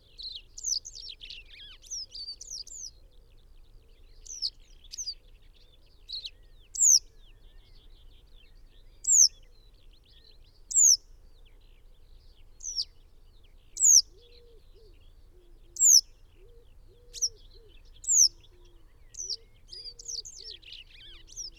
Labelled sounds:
Western Yellow Wagtail (Motacilla flava)